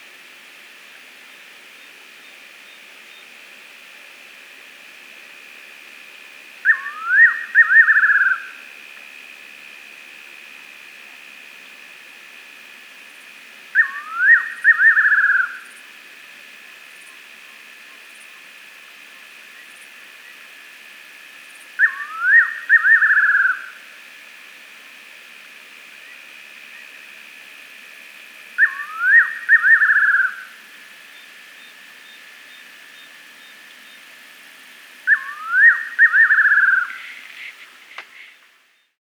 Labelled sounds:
Fiery-necked Nightjar (Caprimulgus pectoralis)
- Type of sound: song